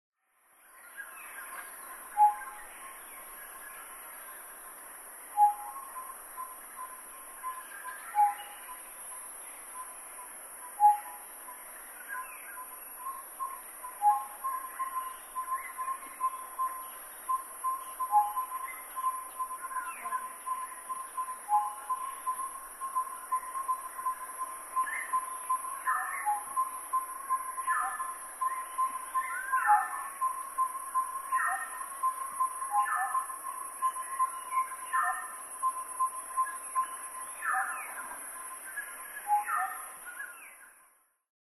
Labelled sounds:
Many-colored Bushshrike (Chlorophoneus multicolor)
- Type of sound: song
- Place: Buhoma, Bwindi Impenetrable Forest, Uganda
- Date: 2022-06-25 13:00